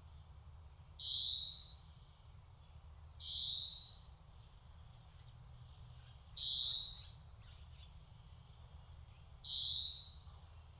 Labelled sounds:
European Greenfinch (Chloris chloris)
- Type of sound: song